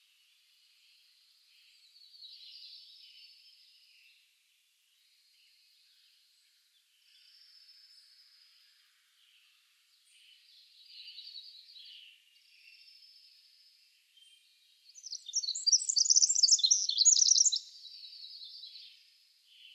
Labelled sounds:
Pacific Wren (Troglodytes pacificus)
- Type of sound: song